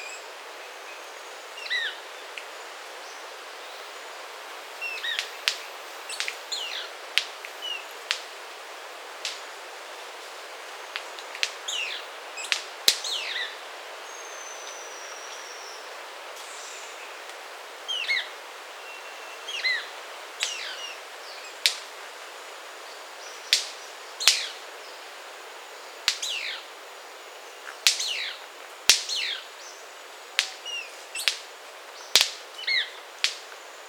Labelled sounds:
Golden-collared Manakin (Manacus vitellinus)
- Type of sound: lekking